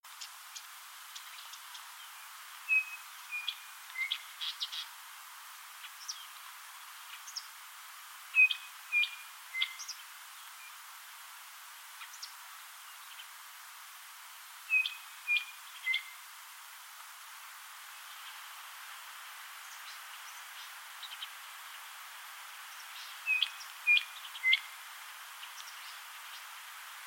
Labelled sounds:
Chinspot Batis (Batis molitor)
- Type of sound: call
- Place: Grahamstown, Western District, Eastern Cape, South Africa
- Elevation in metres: 320
- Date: 2015-08-08 10:00
- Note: Bird seen calling from tall Acacia Karoo trees besides the Great Fish River